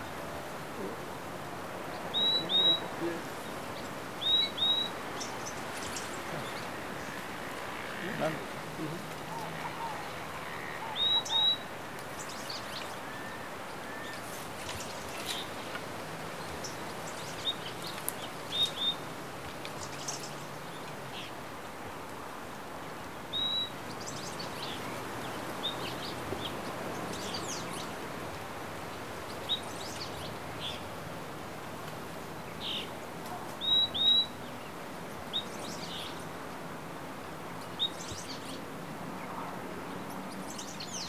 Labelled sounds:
Trinidad Euphonia (Euphonia trinitatis)
- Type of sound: song